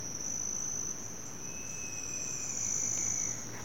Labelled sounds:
Sharpbill (Oxyruncus cristatus)
- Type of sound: song
- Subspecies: frater
- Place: San Ramón, Provincia de Alajuela, Costa Rica
- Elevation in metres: 1100
- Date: 2017-09-17 11:00